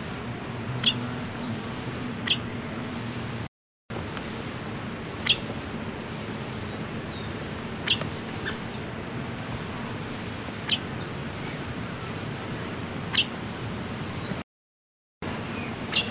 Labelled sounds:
Red Tanager (Piranga flava)
- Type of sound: call